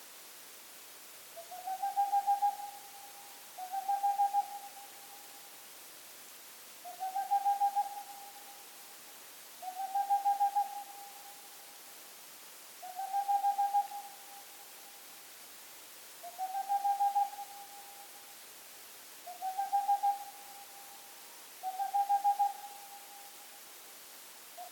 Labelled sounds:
Boreal Owl (Aegolius funereus)
- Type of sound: song